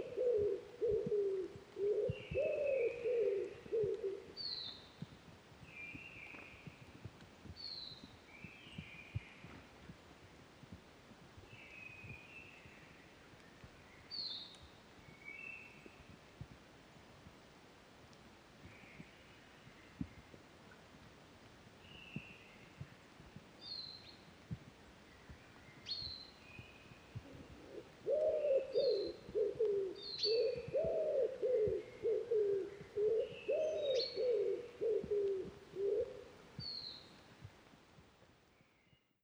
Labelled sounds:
Common Wood Pigeon (Columba palumbus)
- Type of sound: song